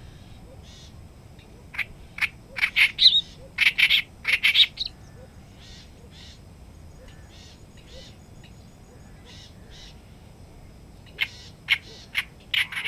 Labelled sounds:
Clamorous Reed Warbler (Acrocephalus stentoreus)
- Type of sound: call